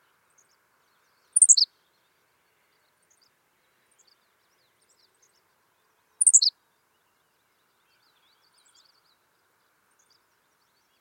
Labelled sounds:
Henslow's Sparrow (Centronyx henslowii)
- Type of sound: song